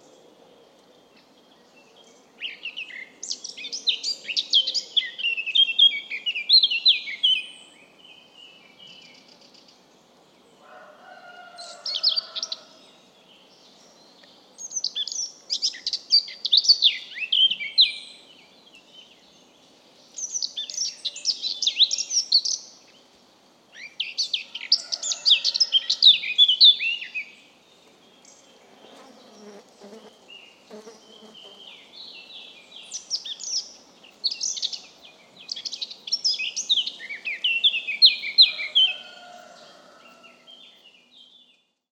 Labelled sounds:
Eurasian Blackcap (Sylvia atricapilla)
- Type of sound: song